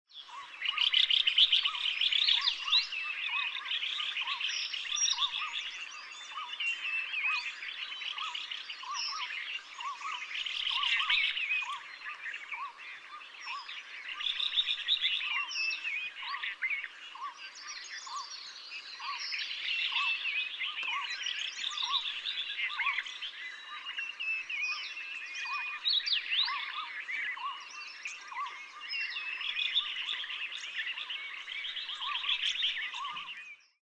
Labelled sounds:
Crested Finchbill (Spizixos canifrons)
- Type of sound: call
- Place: Shilong - Cherrapunjee rd, Meghalaya, India
- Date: 2018-03-27 06:30